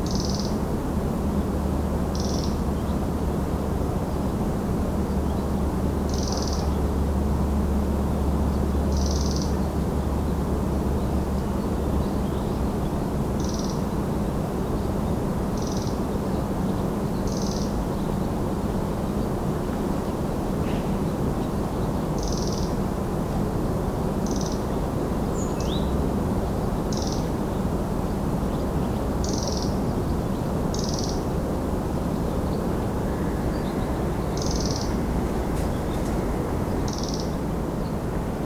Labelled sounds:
Red-breasted Flycatcher (Ficedula parva)
- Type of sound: call